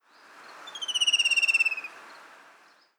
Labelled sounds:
White-throated Kingfisher (Halcyon smyrnensis)
- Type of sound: song
- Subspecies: smyrnensis
- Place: Mellat Park, Minab, Hormozgan Province, Iran
- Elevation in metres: 40
- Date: 2019-12-02 15:45
- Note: High-pass filtered (1750Hz, 6dB)